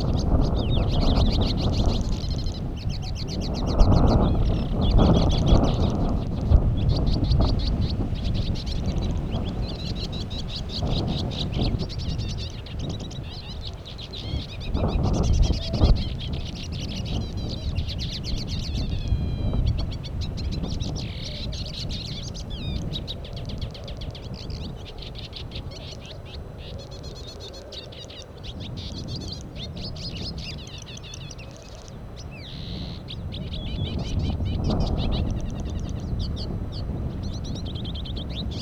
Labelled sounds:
Ethiopian Swallow (Hirundo aethiopica)